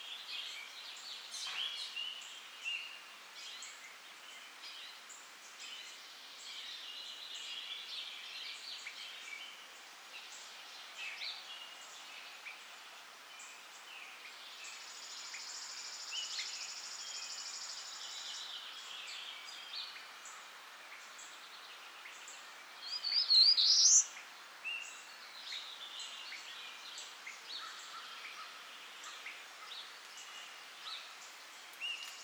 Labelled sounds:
Black-throated Blue Warbler (Setophaga caerulescens)